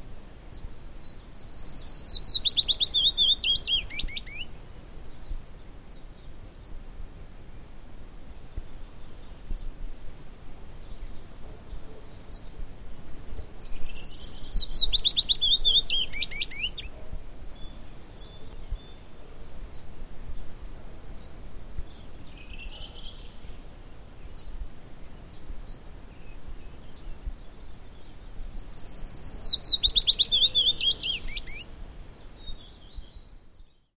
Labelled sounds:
Willow Warbler (Phylloscopus trochilus)
- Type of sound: song